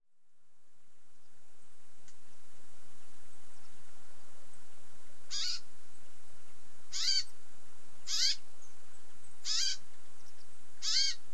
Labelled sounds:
Brambling (Fringilla montifringilla)
- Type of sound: call
- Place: Landsort, Nynäshamn Municipality, Stockholms län, Sweden
- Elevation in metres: 10
- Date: 2021-09-22 06:30